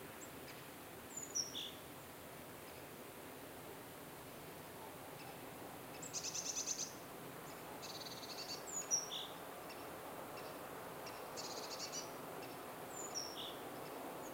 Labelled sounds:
Great Tit (Parus major)
- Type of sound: call
- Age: adult
- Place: Dubrava, Brescki rajon, Brest Region, Belarus
- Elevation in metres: 160
- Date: 2021-09-08 06:54
- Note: Another mystery for me - three doted call. Also, in the background there are a woodpecker (probably Dendrocopos major) and a tit. Is it possible to identify a tit too?